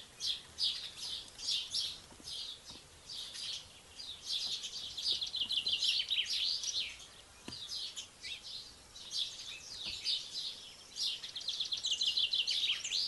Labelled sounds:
House Sparrow (Passer domesticus)